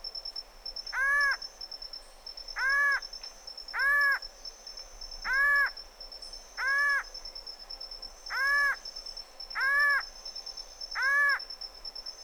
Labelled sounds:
Variable Antshrike (Thamnophilus caerulescens)
- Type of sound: call